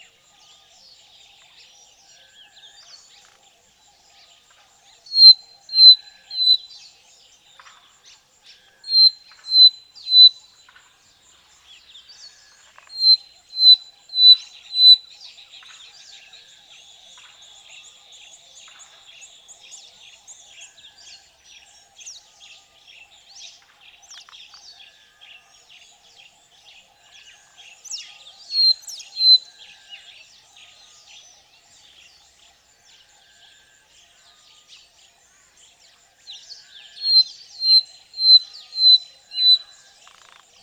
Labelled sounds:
Western Black-headed Batis (Batis erlangeri)
- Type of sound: song